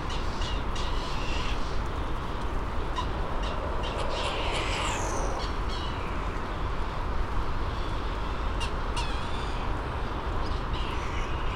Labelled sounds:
Bonin Petrel (Pterodroma hypoleuca)